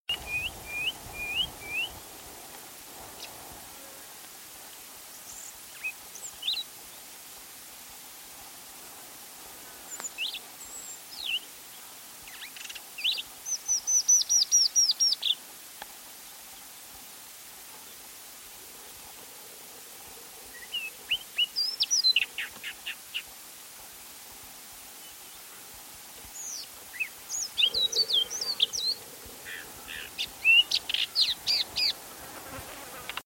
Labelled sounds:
Sabota Lark (Calendulauda sabota)
- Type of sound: song
- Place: Aberdeen Plain, Western District, Eastern Cape, South Africa
- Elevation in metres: 480
- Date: 2014-10-14 10:30
- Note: Bird seen singing from the top of a small bush